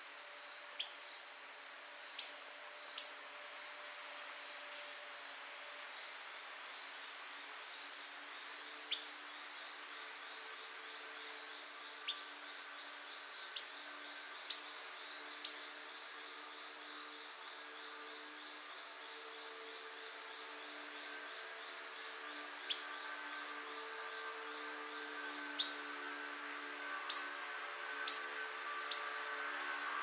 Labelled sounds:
Yellow-olive Flatbill (Tolmomyias sulphurescens)
- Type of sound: song